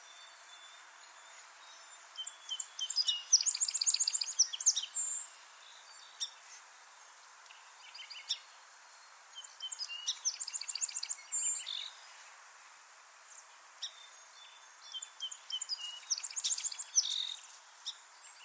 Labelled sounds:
Song Sparrow (Melospiza melodia)
- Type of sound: call, song
- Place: BENNETT MEADOWS, NORTHFIELD, MA, United States
- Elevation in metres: 500
- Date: 2011-04-11